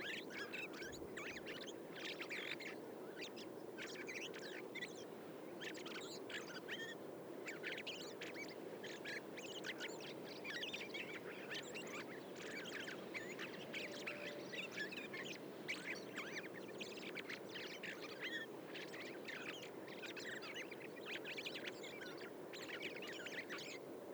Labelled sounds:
Fieldfare (Turdus pilaris)